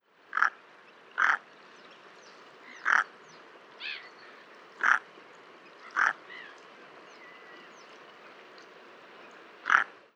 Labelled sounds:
Common Merganser (Mergus merganser)
- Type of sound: alarm call
- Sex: female
- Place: Vitskärsudden, Västerbottens län, Sweden
- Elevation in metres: 0
- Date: 2022-06-21 06:30